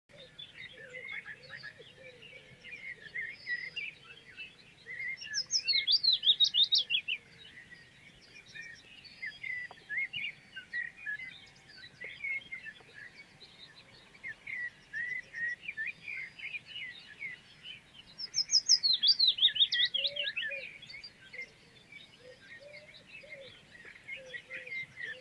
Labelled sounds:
Willow Warbler (Phylloscopus trochilus)
- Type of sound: song
- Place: Oder-Spree (near Spreenhagen), Brandenburg, Germany
- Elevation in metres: 40
- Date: 2019-05-05 04:55